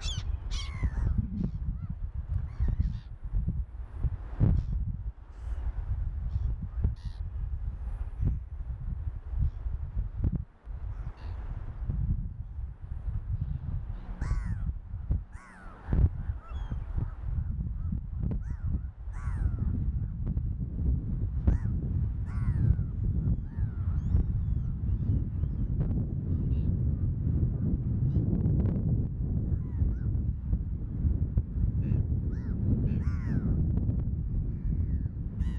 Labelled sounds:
Common Gull (Larus canus)
- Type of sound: Long call of an adult